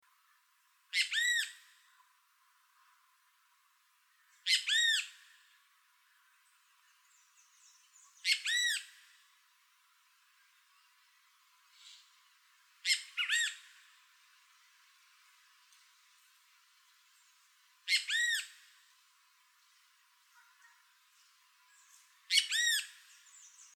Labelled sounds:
Great Kiskadee (Pitangus sulphuratus)
- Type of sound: song
- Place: Heredia Province, Costa Rica
- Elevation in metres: 1200
- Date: 2014-03-14 09:00